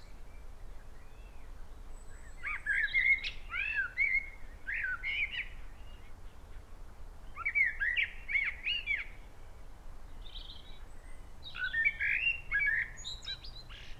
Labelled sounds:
Common Blackbird (Turdus merula)
- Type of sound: song